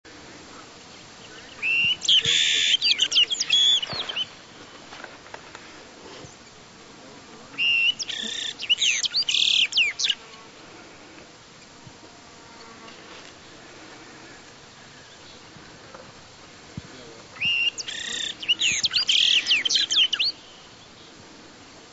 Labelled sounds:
Yellow-rumped Marshbird (Pseudoleistes guirahuro)
- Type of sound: song
- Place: Serra do Cipo, Minas Gerais, Brazil
- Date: 1997-09-15